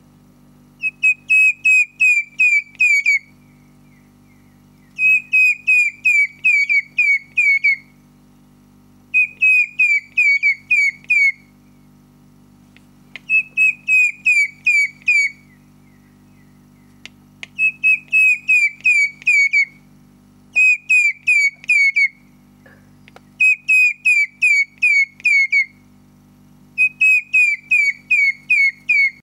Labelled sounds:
Red-crested Korhaan (Lophotis ruficrista)
- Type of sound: call